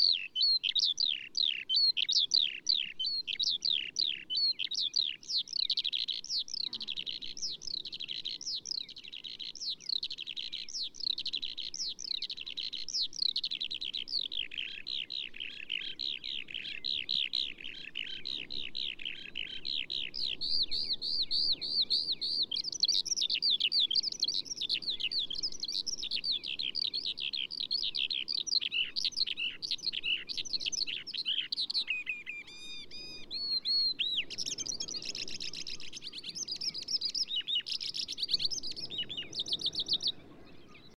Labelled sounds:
Eurasian Skylark (Alauda arvensis)
- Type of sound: song